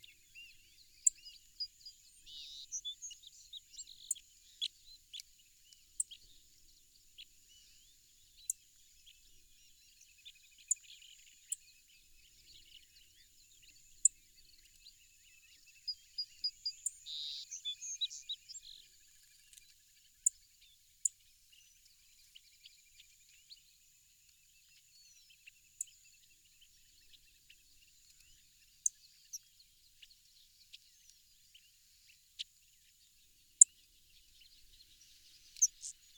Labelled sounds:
Savannah Sparrow (Passerculus sandwichensis)
- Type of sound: call